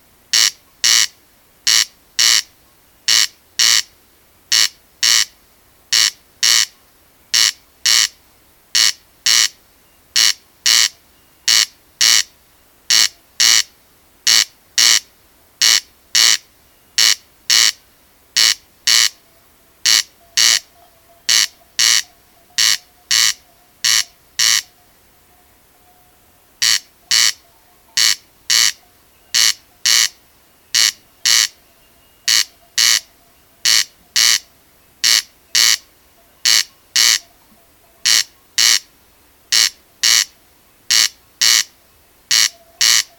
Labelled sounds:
Corn Crake (Crex crex)
- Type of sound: song